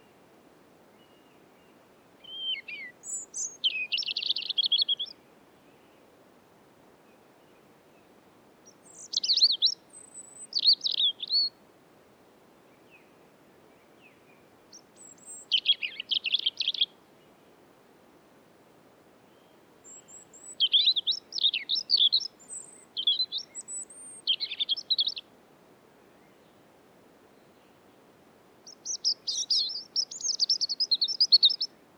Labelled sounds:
European Robin (Erithacus rubecula)
- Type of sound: song